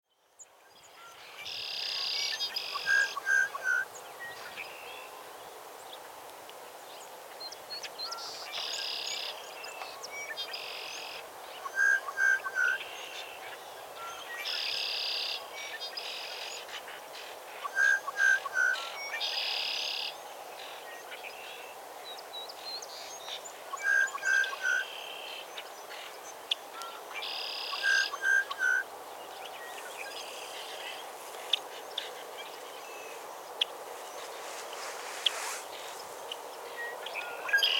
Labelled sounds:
Red-winged Blackbird (Agelaius phoeniceus)
- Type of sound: song
- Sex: male
- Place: Dordt College Prairie, Sioux, Iowa, United States
- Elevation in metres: 440
- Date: 2013-04-20 07:39
- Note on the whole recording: A rather abnormal song from a male blackbird perched on dead Typha stalks along a tiny stream in restored prairie habitat. At the beginning of the track, he sings a buzzy, descending 3-note song, then switches to normal song around 0:37.5. He seemed to be getting a bit agitated by my presence when he switched to normal song (I was about 10m away standing in the open). During the short gap in the recording (at about 2:45), he flew a short distance away and resumed singing the abnormal song. I then followed him and resumed recording. This is presumably the same bird as XC128396. Recorded with internal microphone of Olympus LS-10S